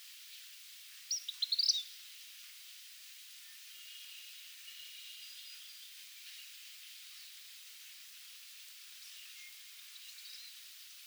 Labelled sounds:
Vermilion Flycatcher (Pyrocephalus obscurus)